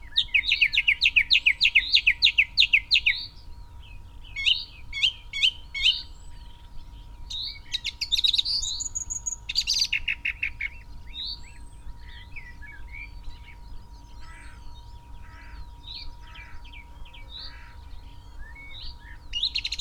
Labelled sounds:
Song Thrush (Turdus philomelos)
- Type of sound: song